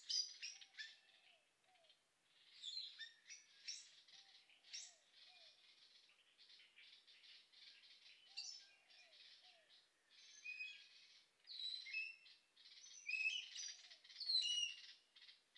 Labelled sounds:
Red-billed Blue Magpie (Urocissa erythroryncha)
- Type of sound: call